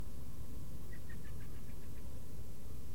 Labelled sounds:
Fieldfare (Turdus pilaris)
- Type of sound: flight call, nocturnal flight call
- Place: Great Britain (near Hunmanby), North Yorkshire, England, United Kingdom
- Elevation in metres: 60
- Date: 2020-04-04 21:10